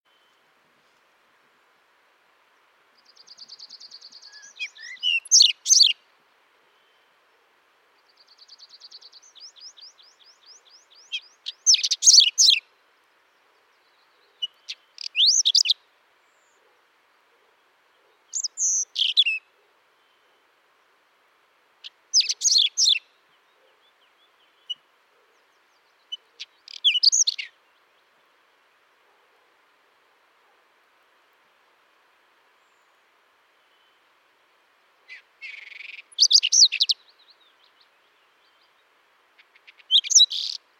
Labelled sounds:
Whinchat (Saxicola rubetra)
- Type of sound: song
- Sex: male
- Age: adult
- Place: Lierne, Trøndelag, Norway
- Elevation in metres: 400
- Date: 2020-06-09 11:30